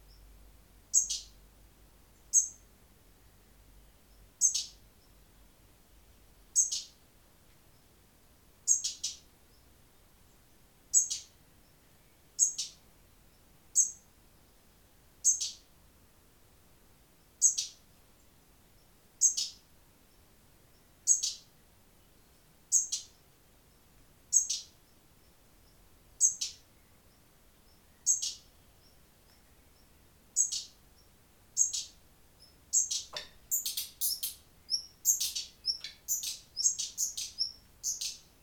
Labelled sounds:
Black Redstart (Phoenicurus ochruros)